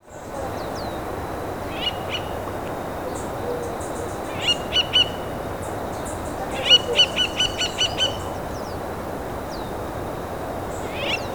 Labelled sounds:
Roadside Hawk (Rupornis magnirostris)
- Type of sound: flight call
- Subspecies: pucherani
- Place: Farol, Rio Claro, São Paulo, Brazil
- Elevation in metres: 550
- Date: 2019-07-19 10:30